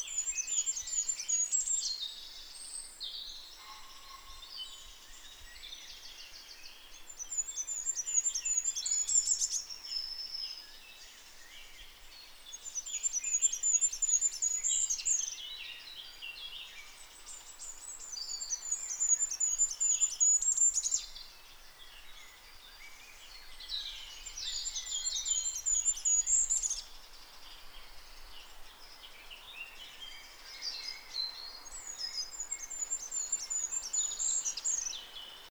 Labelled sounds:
Goldcrest (Regulus regulus)
- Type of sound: song